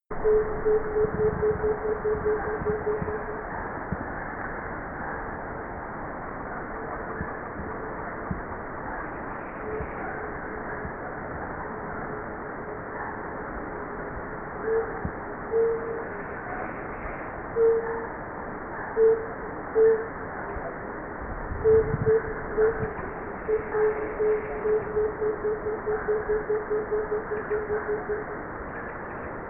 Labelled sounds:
Tambourine Dove (Turtur tympanistria)
- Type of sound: song
- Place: Nyamigado camp (and day trips from here), Mafwemiro forest, Mpwapwa, Dodoma Region, Tanzania
- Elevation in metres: 1990
- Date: 2019-06-15 17:29
- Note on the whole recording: Volume increase and and aggressive high pass applied using Audacity